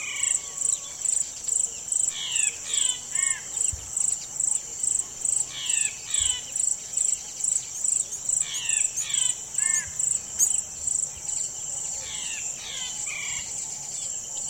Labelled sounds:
Fork-tailed Drongo (Dicrurus adsimilis)
- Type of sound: song